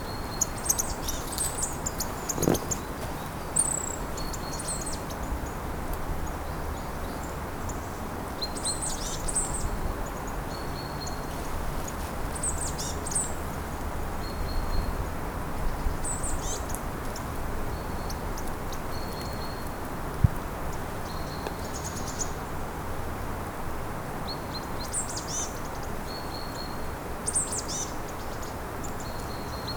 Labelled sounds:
Eurasian Blue Tit (Cyanistes caeruleus)
- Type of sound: call